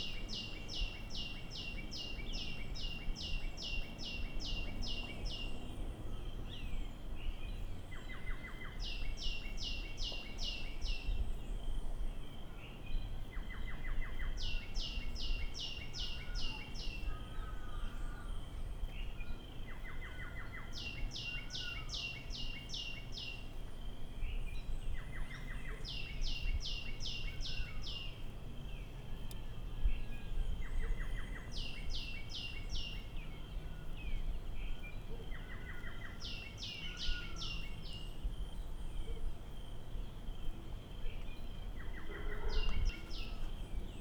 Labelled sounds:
Sepia-brown Wren (Cinnycerthia olivascens)